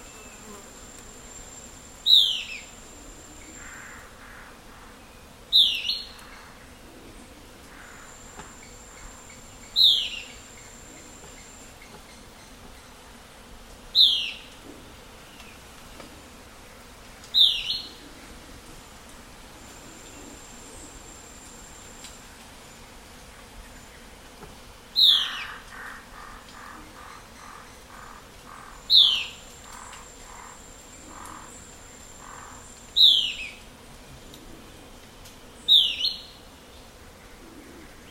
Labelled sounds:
Euler's Flycatcher (Lathrotriccus euleri)
- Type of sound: song